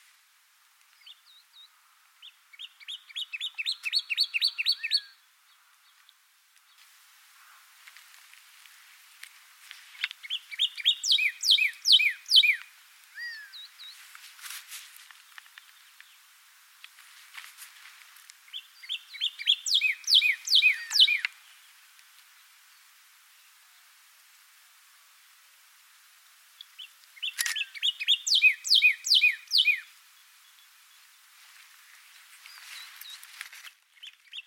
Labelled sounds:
Northern Cardinal (Cardinalis cardinalis)
- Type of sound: song
- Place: Chuck Ford Lakeside Park (near Tucson), Pima County, Arizona, United States
- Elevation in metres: 800
- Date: 2019-04-12 14:00